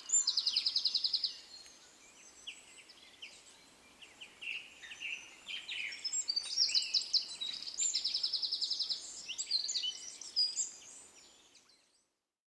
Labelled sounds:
Eurasian Wren (Troglodytes troglodytes)
- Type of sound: song